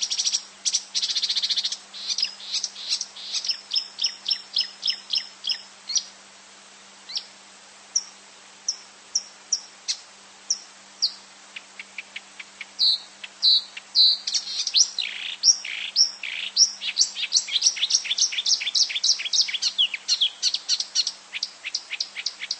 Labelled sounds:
Marsh Warbler (Acrocephalus palustris)
- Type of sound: song